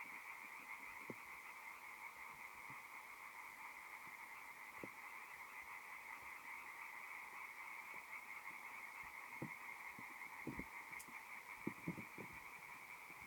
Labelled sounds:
Spotted Crake (Porzana porzana)
- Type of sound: song